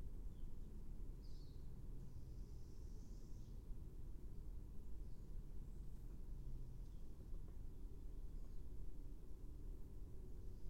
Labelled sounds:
Brown-backed Solitaire (Myadestes occidentalis)
- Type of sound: song